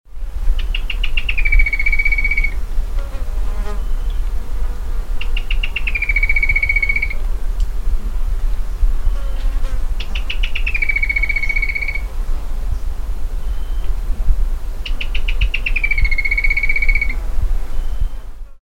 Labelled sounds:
Trilling Gnatwren (Ramphocaenus melanurus)
- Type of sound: song
- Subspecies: griseodorsalis
- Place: Colombia RNA Arrierito Antioqueño, Anorí, Antioquia, Colombia
- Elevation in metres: 1700
- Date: 2010-01-27 11:30